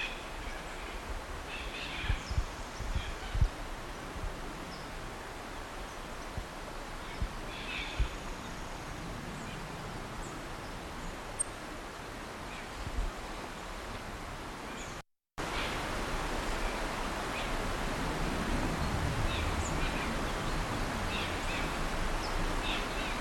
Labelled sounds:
Golden-plumed Parakeet (Leptosittaca branickii)
- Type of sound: call